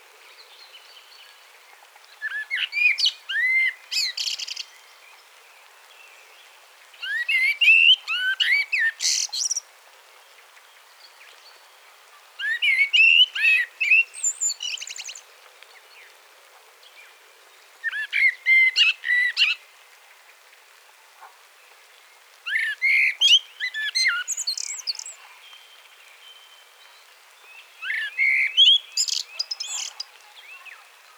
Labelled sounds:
Common Blackbird (Turdus merula)